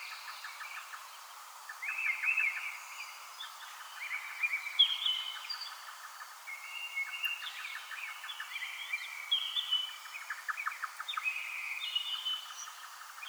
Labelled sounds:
Black-breasted Thrush (Turdus dissimilis)
- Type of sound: song